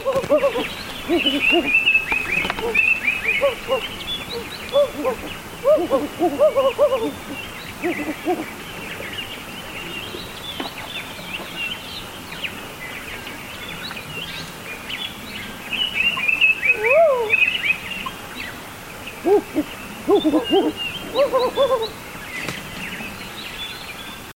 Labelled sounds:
African Wood Owl (Strix woodfordii)
- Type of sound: call
- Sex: female, male
- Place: Port Alfred, Western District, Eastern Cape, South Africa
- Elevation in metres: 90
- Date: 2015-11-28 04:30
- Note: A pair of these owls seen pre-dawn in a trees in a forested stream